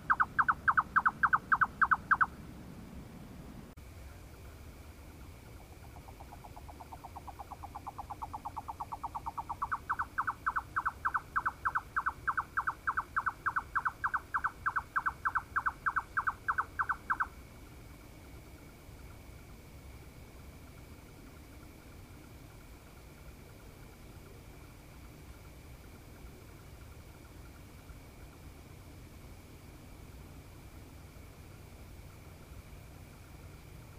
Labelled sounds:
Red-necked Nightjar (Caprimulgus ruficollis)